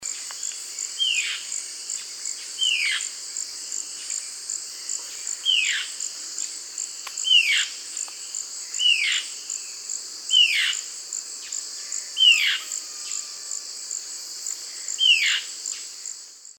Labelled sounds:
Spix's Warbling Antbird (Hypocnemis striata)
- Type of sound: call
- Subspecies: implicata
- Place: Borba, Amazonas, Brazil
- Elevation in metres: 30
- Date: 2004-08-14 10:39